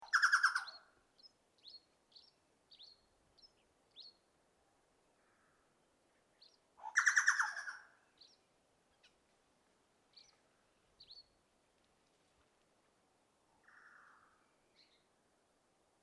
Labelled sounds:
Chucao Tapaculo (Scelorchilus rubecula)
- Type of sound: song
- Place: Road 580, Castro, Chiloé, Los Lagos, Chile
- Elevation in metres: 420
- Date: 2015-01-14 10:30